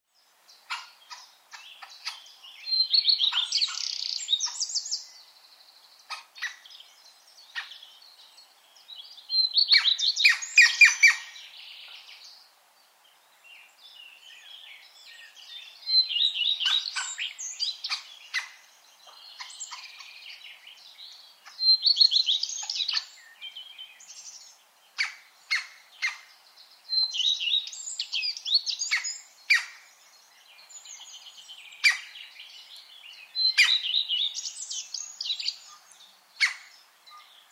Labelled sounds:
European Green Woodpecker (Picus viridis)
- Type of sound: Calls (juvenile)
- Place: Klein Meijendel, Meijendel, Wassenaar, ZH, Netherlands
- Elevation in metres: 4
- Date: 2012-06-05 07:30